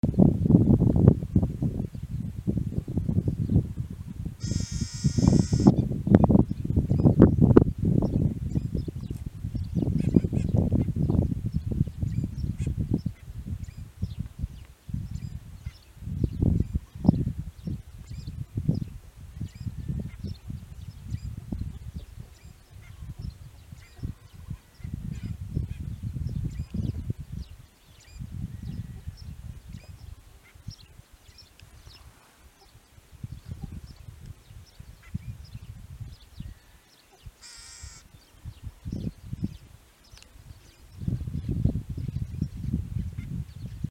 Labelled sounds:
Trumpeter Finch (Bucanetes githagineus)
- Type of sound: call, song
- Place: Los Molinos Reservoir, Fuerteventura, Canary Islands, Spain
- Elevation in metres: 140
- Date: 2019-02-20 10:30